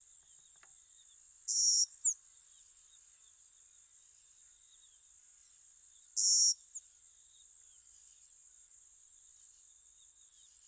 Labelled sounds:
Blue-black Grassquit (Volatinia jacarina)
- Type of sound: song
- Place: Alvarado, Veracruz, Mexico
- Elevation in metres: 40
- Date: 2020-08-25 19:30